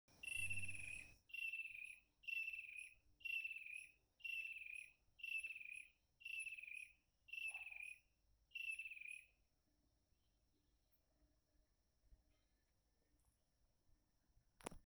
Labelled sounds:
Striped Kingfisher (Halcyon chelicuti)
- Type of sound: call
- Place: Mjejane Private Game Reserve, Hectorspruit, Mpumalanga, South Africa
- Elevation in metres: 220
- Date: 2019-10-08 18:00
- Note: Call heard only at Dawn and Dusk